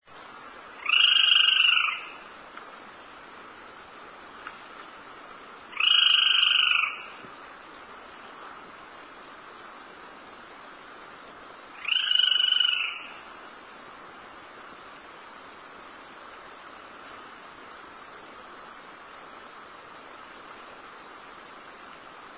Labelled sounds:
Pale-bellied Tapaculo (Scytalopus griseicollis)
- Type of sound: call
- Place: Iguaque National Park (near Paipa), Boyaca, Colombia
- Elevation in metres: 2900
- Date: 2008-10-14 14:30
- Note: Grabación original